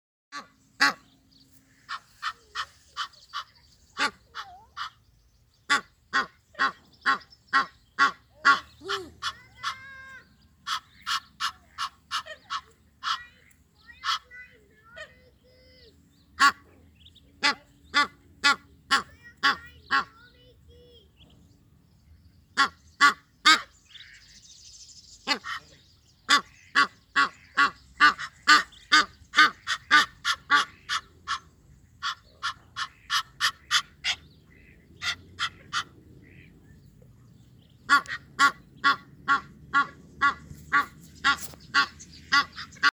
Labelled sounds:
Egyptian Goose (Alopochen aegyptiaca)
- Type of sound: call
- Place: Durbanville, Cape Town, Western Cape, South Africa
- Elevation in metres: 90
- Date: 2017-08-12 08:30
- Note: A male and female with a bunch of goslings walking around on a lawn next to a dam. One bird gave the honking call, the other the hiss